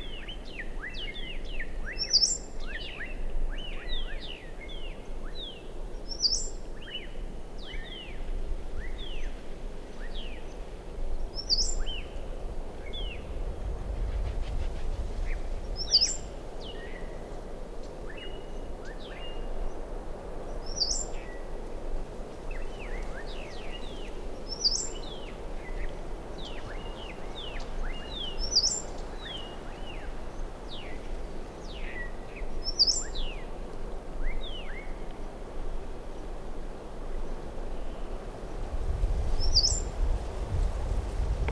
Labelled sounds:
Cabanis's Wren (Cantorchilus modestus)
- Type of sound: song